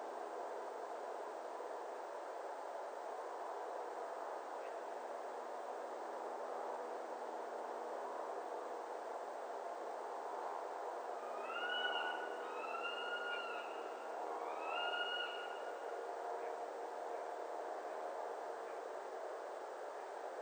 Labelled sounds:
Tawny Owl (Strix aluco)
- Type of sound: call